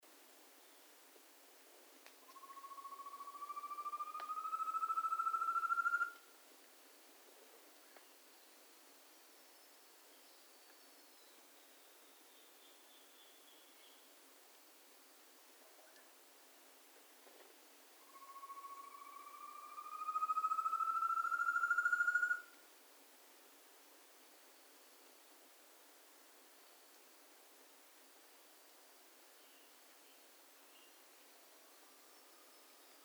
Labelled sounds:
Rufous-tailed Antthrush (Chamaeza ruficauda)
- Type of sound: song
- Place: Pico da Caledônia, Nova Friburgo, RJ, Brazil
- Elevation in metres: 1700
- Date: 2018-11-02 16:30